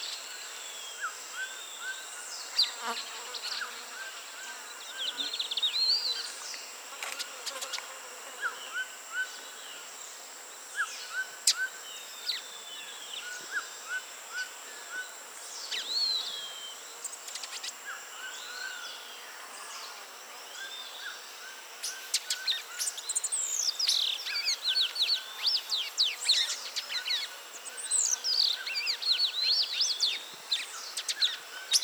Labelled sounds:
Lined Seedeater (Sporophila lineola)
- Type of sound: song
- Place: Portillo, S of Iberia, Madre de Dios, Peru
- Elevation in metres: 300
- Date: 2011-11-18 10:30
- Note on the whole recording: Natural vocalizations from a male perched about 3m up in dead vines along trunk of a dead tree at edge of cornfield. Part of a mixed-species flock (including S. caerulescens, S. luctuosa)